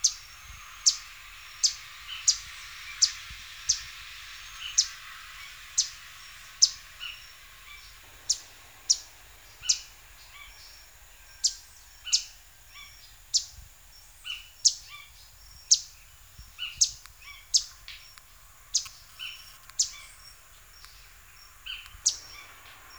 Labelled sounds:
Mangrove Warbler (Setophaga petechia)
- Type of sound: call